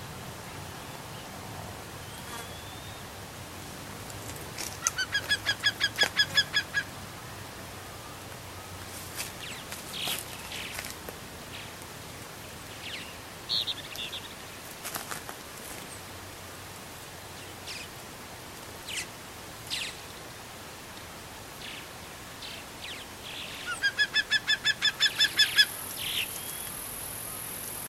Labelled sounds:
Black-chested Buzzard-Eagle (Geranoaetus melanoleucus)
- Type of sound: song